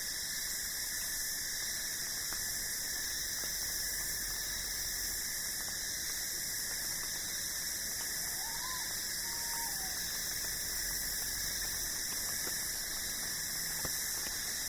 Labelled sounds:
Sula Pitta (Erythropitta dohertyi)
- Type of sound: song